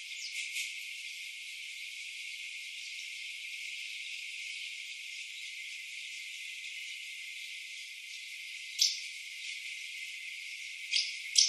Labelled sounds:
Common House Martin (Delichon urbicum)